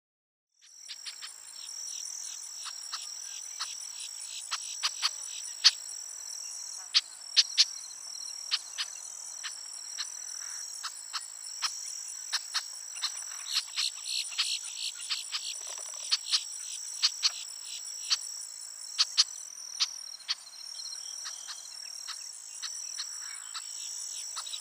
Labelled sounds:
Red-winged Blackbird (Agelaius phoeniceus)
- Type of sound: flight call
- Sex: female
- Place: River Lakes Conservation Area near Viera, Brevard Co, Florida, United States
- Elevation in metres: 0
- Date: 2014-05-06 09:31
- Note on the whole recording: female beinging chased by male in circles around a weedy field